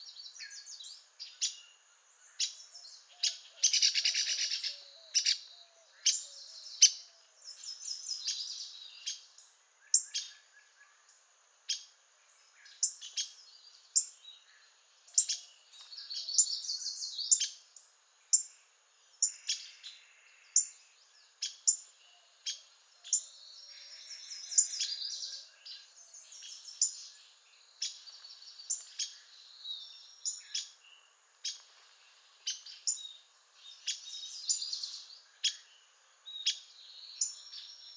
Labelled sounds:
Ladder-backed Woodpecker (Dryobates scalaris)
- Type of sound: call